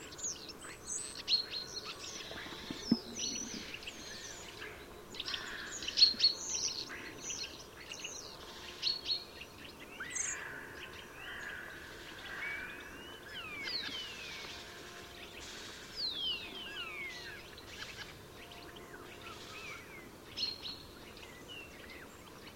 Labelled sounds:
Common Starling (Sturnus vulgaris)